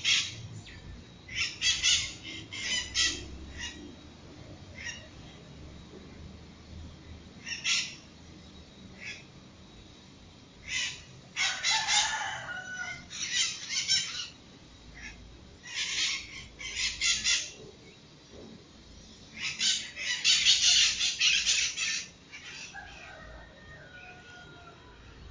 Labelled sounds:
White-eyed Parakeet (Psittacara leucophthalmus)